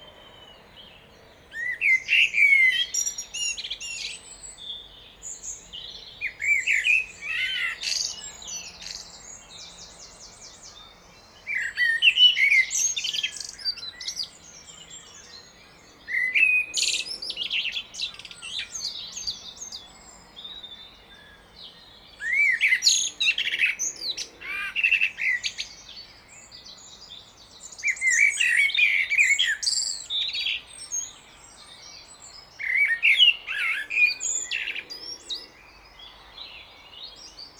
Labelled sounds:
Common Blackbird (Turdus merula)